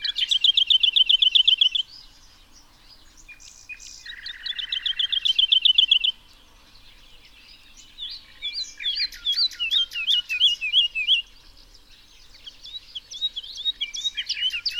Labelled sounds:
Woodlark (Lullula arborea)
- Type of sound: song